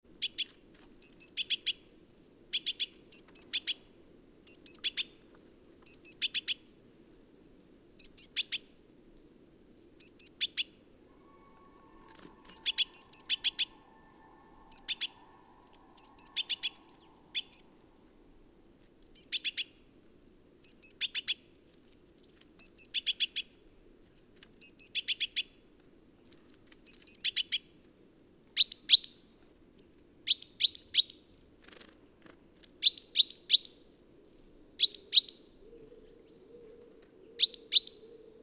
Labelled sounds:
Great Tit (Parus major)
- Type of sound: alarm call
- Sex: male
- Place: Marcinkonių seniūnija (near Marcinkonys), Varėnos rajono savivaldybė, Alytaus apskritis, Lithuania
- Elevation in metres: 140
- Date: 2018-04-07 13:30